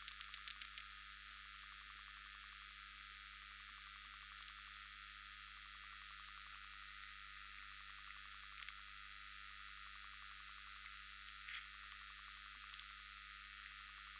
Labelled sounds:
Dodecanese Bright Bush-cricket (Poecilimon deplanatus)
- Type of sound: calling song